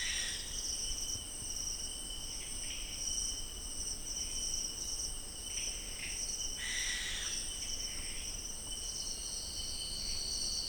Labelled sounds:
Western Barn Owl (Tyto alba)
- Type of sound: call